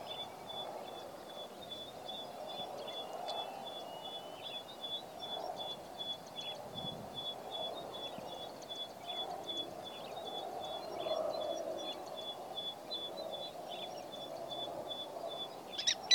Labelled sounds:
Orange River Francolin (Scleroptila gutturalis)
- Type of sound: call